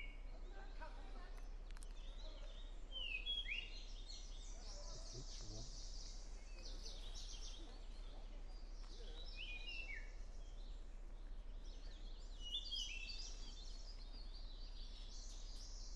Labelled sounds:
Blue-fronted Robin (Cinclidium frontale)
- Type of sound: song